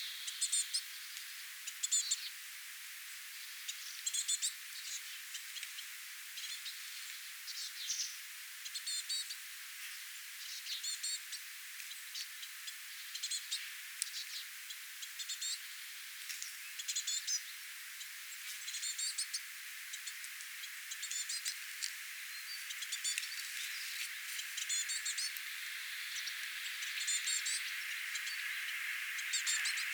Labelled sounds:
Coal Tit (Periparus ater)
- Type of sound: call
- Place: Rechka Mishiha village at Baikal Ringing Station, Tankhoy, Irkutsk, Russian Federation
- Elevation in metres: 461
- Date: 2018-05-27 16:04